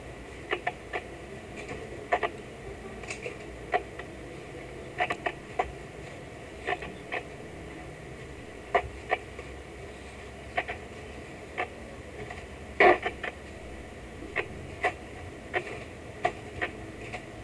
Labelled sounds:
Poecilimon bilgeri